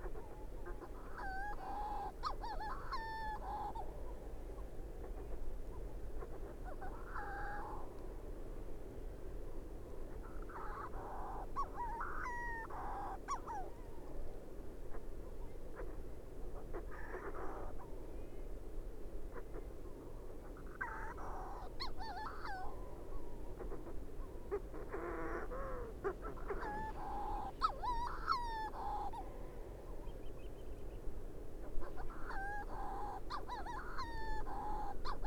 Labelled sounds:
Manx Shearwater (Puffinus puffinus)